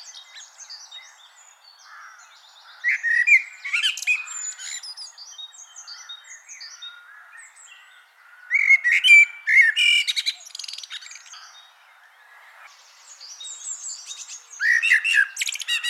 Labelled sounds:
Common Blackbird (Turdus merula)
- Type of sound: song